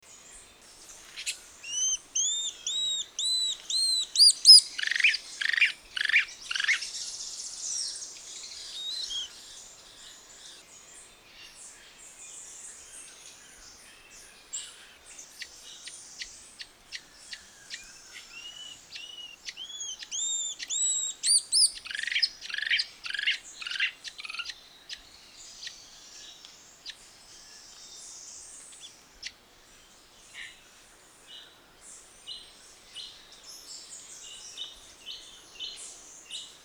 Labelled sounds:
Lanceolated Monklet (Micromonacha lanceolata)
- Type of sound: call
- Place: Milpe, Pichincha, Ecuador
- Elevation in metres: 1200
- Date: 2013-09-27 08:30
- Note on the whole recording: response to playback from a pair of birds perched in the subcanopy of tall foothill forest on a steep slope. One of the pair was doing most of the vocalizing, with the other giving some calls, especially around 0:15